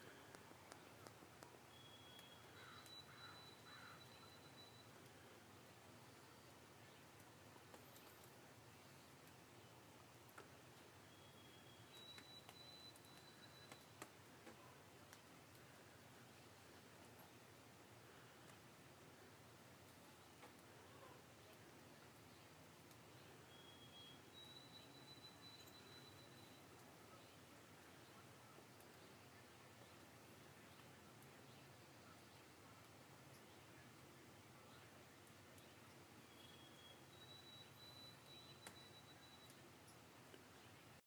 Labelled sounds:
White-throated Sparrow (Zonotrichia albicollis)
- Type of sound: song